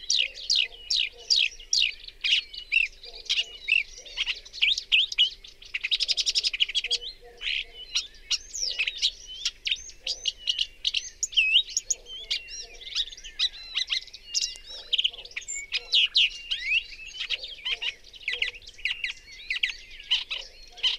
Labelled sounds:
Marsh Warbler (Acrocephalus palustris)
- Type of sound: song